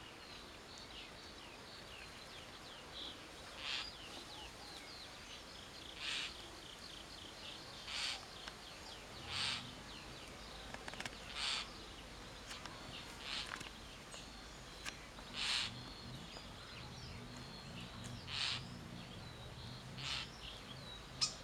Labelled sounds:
Common Starling (Sturnus vulgaris)
- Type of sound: call